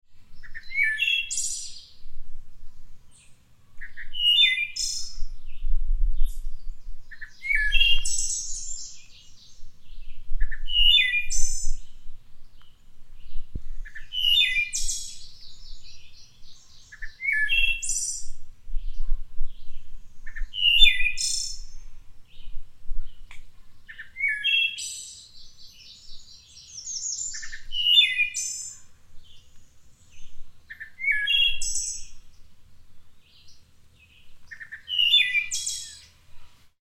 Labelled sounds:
Wood Thrush (Hylocichla mustelina)
- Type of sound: alarm call, song
- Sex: male
- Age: adult
- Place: Hamilton, Hamilton Division, Ontario, Canada
- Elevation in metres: 190
- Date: 2020-06-28 10:00
- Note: Some light noise reduction applied